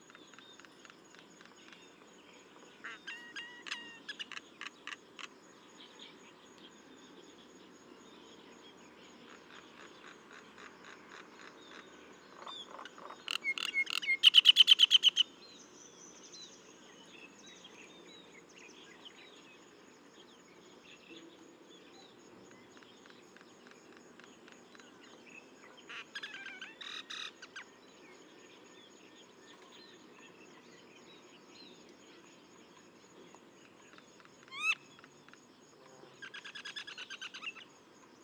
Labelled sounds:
Common Myna (Acridotheres tristis)
- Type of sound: call
- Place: Jiji Wuchang Temple, Taiwan
- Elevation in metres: 240
- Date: 2020-10-22 07:30